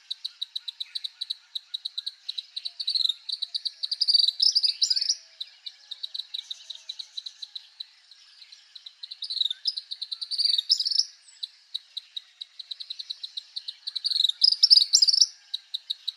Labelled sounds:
Tropical Kingbird (Tyrannus melancholicus)
- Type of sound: dawn song